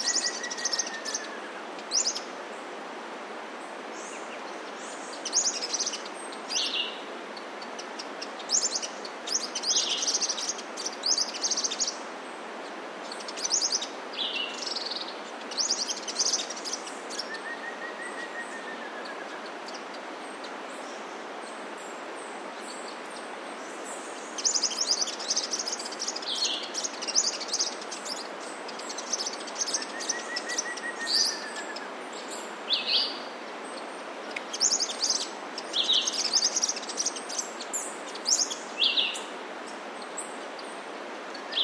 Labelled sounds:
Sao Paulo Tyrannulet (Phylloscartes paulista)
- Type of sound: call